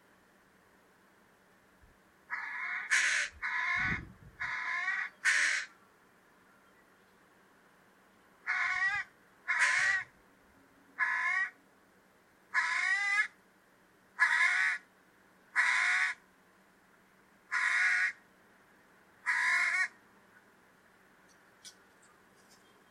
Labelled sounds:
Hooded Crow (Corvus cornix)